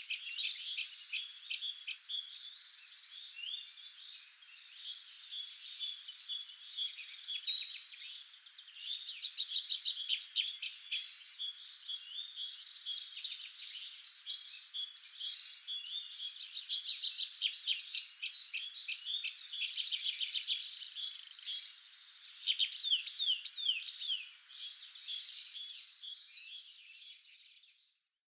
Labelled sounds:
Tree Pipit (Anthus trivialis)
- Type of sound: song